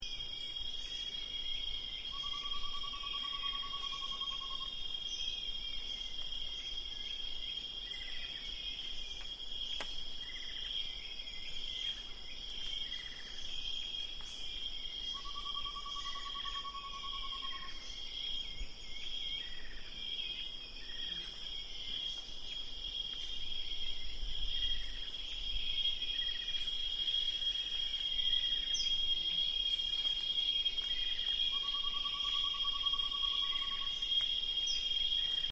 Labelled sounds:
Amazonian Pygmy Owl (Glaucidium hardyi)
- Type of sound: song
- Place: Cristalino Jungle Lodge, MT, Brazil
- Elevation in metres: 260
- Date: 2011-09-14 10:07
- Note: Same individual and session as XC129308. Natural song. Terra firme forest